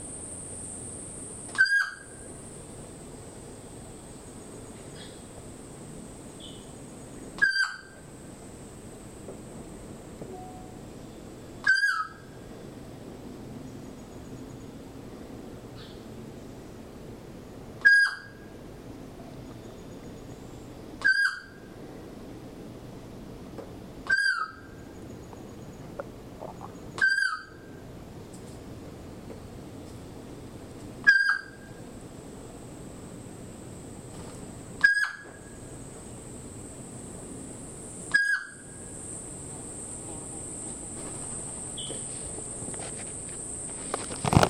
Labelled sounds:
Hornbill Friarbird (Philemon yorki)
- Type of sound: call